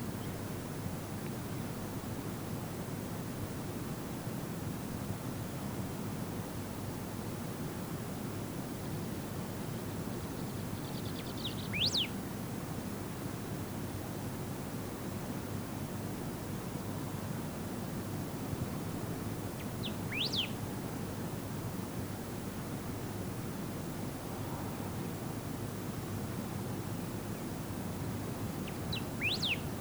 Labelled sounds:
Golden-billed Saltator (Saltator aurantiirostris)
- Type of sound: song